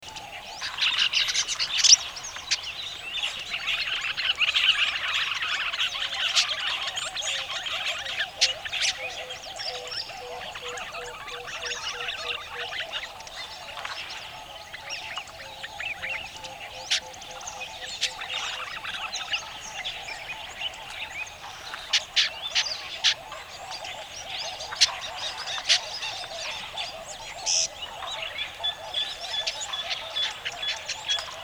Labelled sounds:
Wilson's Indigobird (Vidua wilsoni)
- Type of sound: call
- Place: Gambela, Dembidolo Road, Ethiopia
- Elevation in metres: 550
- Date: 2014-12-17 08:10
- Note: natural vocalization; calls from a male bird that was heard to imitate Bar-breasted Firefinch (unfortunately not while I was recording it). There are a lot of other birds vocalizing in this cut, and the clearest calls from the Indigobird are at the end. This bird was part of a flock of 6-8 indigobirds, mostly males, that were perched in a large brush pile in dry savanna